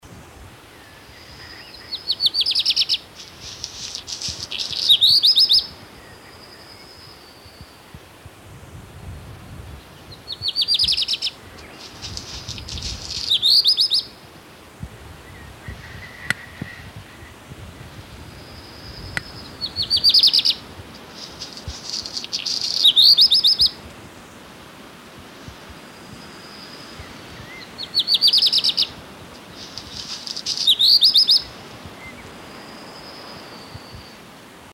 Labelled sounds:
Black Redstart (Phoenicurus ochruros)
- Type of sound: song
- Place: Keldsnor, Denmark
- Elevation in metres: 10
- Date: 1993-07-17 04:25
- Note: Ref. tape LXX B 432-453